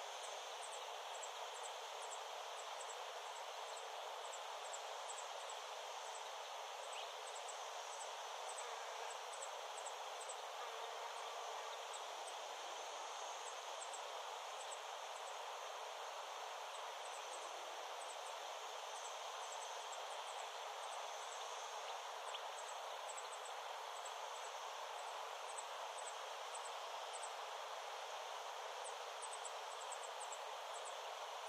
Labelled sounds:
Cirl Bunting (Emberiza cirlus)
- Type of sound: call